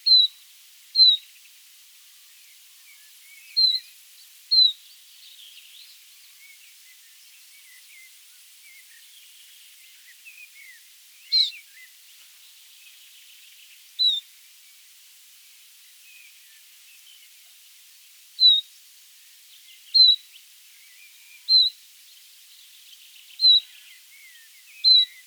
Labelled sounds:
Mountain Chiffchaff (Phylloscopus sindianus)